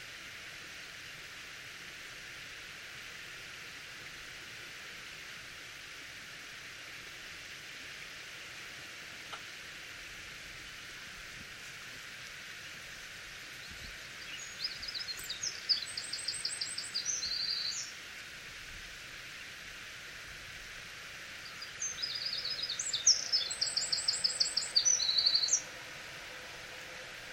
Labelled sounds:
Eurasian Wren (Troglodytes troglodytes)
- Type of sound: song